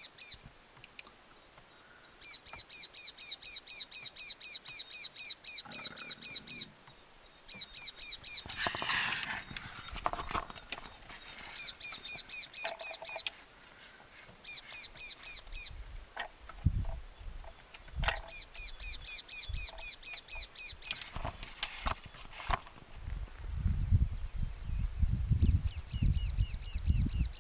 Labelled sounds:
Rufous-eared Warbler (Malcorus pectoralis)
- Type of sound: call